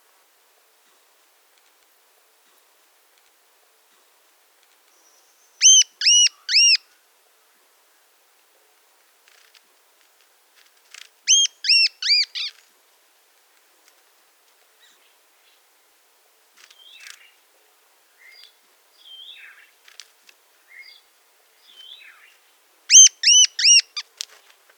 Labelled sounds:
Pied-crested Tit-Tyrant (Anairetes reguloides)
- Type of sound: call